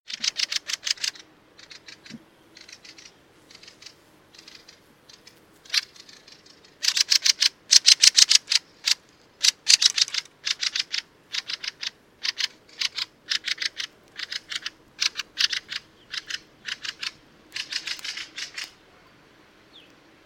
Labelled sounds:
Fieldfare (Turdus pilaris)
- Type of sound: alarm call
- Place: Lierne, Trøndelag, Norway
- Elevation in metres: 340
- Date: 2020-06-09 15:45